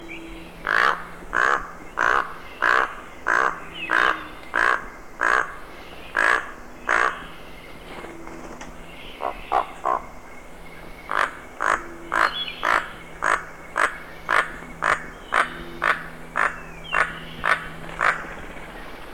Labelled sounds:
White-throated Toucanet (Aulacorhynchus albivitta)
- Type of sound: song
- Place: Yacambu NP, Lara, Venezuela
- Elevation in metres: 1300
- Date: 1997-03-08 09:00
- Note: ID certainty 100%. (Archiv. tape 54 side A track 27 seq. A)